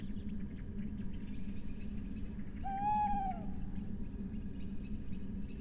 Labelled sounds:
Tawny Owl (Strix aluco)
- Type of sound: call
- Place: Ryedale District (near Helperthorpe), North Yorkshire, England, United Kingdom
- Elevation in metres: 80
- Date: 2016-12-18 07:25